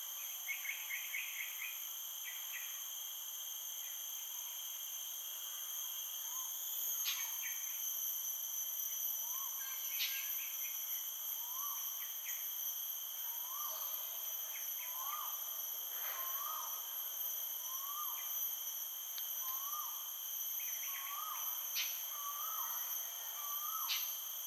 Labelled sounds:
Oriental Dollarbird (Eurystomus orientalis)
- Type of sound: call